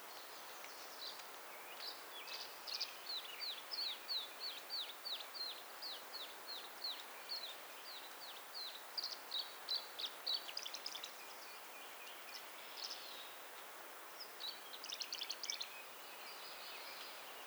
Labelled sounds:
Tree Swallow (Tachycineta bicolor)
- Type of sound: song
- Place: Point Pelee National Park (near Wheatley), Essex County, Ontario, Canada
- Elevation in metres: 180
- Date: 2023-05-17 10:00